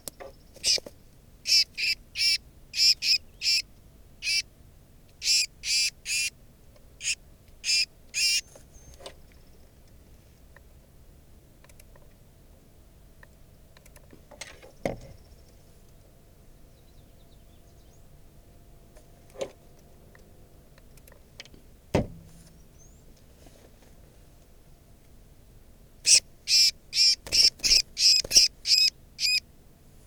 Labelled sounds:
Mangrove Warbler (Setophaga petechia)
- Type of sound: alarm call, call
- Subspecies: rhizophorae
- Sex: male
- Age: juvenile
- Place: Topolobampo, Ahome, Sinaloa, Mexico
- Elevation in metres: 40
- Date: 2020-06-16 07:00
- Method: field recording, in the hand